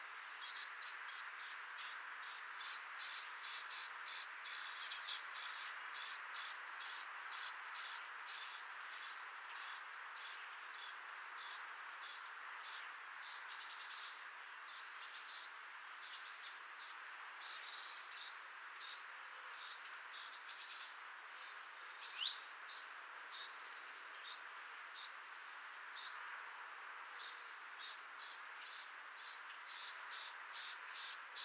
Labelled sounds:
Common Cuckoo (Cuculus canorus)
- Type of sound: begging call
- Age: juvenile
- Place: Lower Saxony (near Oldenburg), Niedersachsen, Germany
- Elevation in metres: 0
- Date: 2017-07-31 08:30
- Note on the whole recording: Host was a warbler without much plumage pattern (but not seen well) and rounded tail. Based on habitat and geography very likely a Marsh warbler. This warbler fed the Cucoo repeatedly (I watched about 2 hours). The feeding can be heard in the recording, as well as the rise and decline in calling activity depending on whether the host was nearby. The Cucoo already flew very well. Recorded with a parabolic microphone, Frequencies equalized to roughly flatten the typical parabolic frequency response. Low frequencies reduced because of highway noise